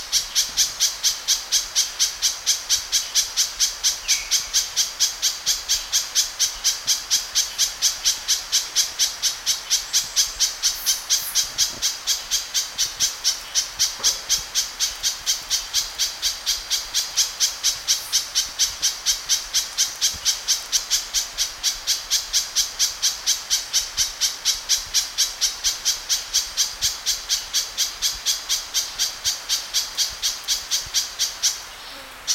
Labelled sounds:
Little Spiderhunter (Arachnothera longirostra)
- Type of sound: call
- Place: Tambon Yang Hak, Amphoe Pak Tho, Chang Wat Ratchaburi, Thailand
- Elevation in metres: 260
- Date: 2017-10-23 13:30